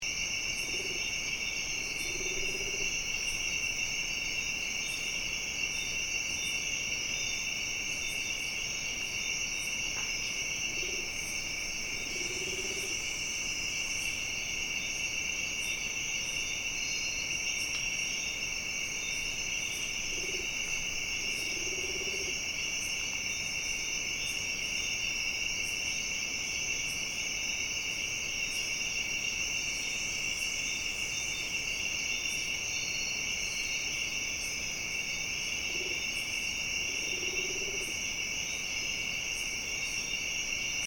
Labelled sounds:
Fraser's Eagle-Owl (Bubo poensis)
- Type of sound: song
- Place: Cavalla Forest, Grand Gedeh, Liberia
- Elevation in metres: 250
- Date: 2013-02-09 20:45
- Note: A lot of insect noise in foreground .WAV file available